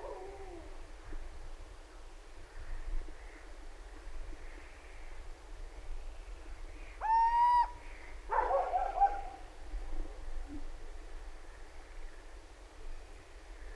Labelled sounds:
Little Owl (Athene noctua)
- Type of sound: song